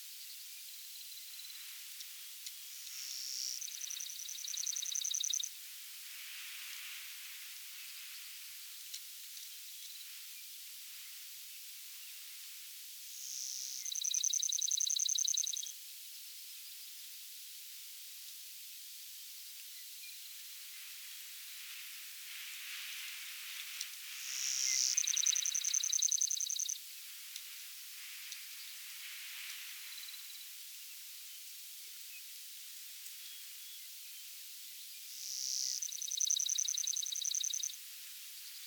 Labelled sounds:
Brewer's Sparrow (Spizella breweri)
- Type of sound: song
- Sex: male
- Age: adult
- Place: Criterion Ranch, BLM, Wasco County, Oregon, United States
- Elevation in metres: 950
- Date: 2021-05-22 11:04